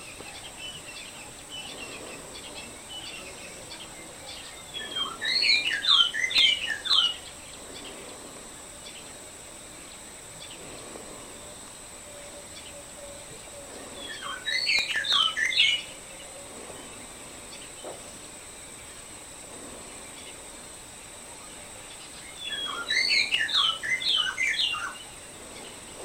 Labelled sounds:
White-browed Robin-Chat (Cossypha heuglini)